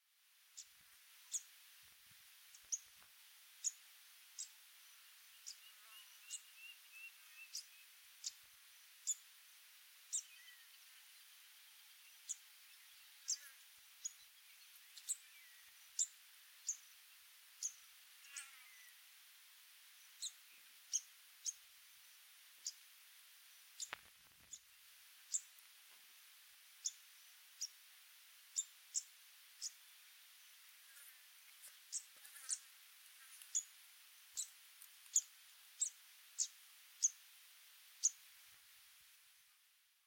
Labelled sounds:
Zitting Cisticola (Cisticola juncidis)
- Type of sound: call
- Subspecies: uropygialis
- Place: Réserve naturelle communautaire de Palmarin, Fatick, Senegal
- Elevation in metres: 5
- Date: 2016-01-29 18:00
- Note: Alarm call? Single bird calling from top of a bush